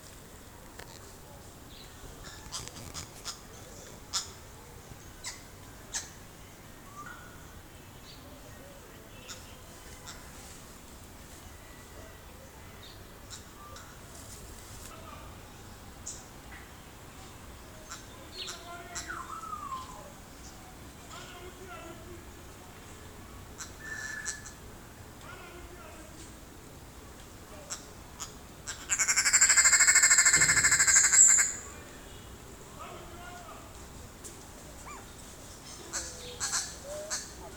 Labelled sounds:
Green Wood Hoopoe (Phoeniculus purpureus)